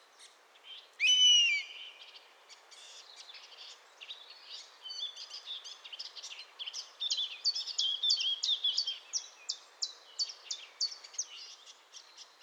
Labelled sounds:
European Honey Buzzard (Pernis apivorus)
- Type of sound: call, flight call
- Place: Les Peupliers (near Ville-d'Avray), Hauts-de-Seine, Île-de-France, France
- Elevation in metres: 150
- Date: 2021-05-04 18:30